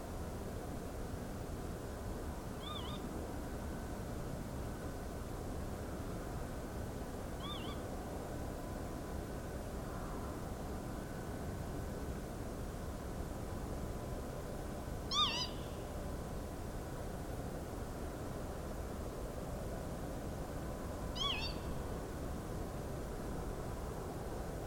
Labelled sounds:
Northern Lapwing (Vanellus vanellus)
- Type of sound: nocturnal flight call
- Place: Mouroux, Seine-et-Marne, Île-de-France, France
- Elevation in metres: 140
- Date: 2020-11-29 23:00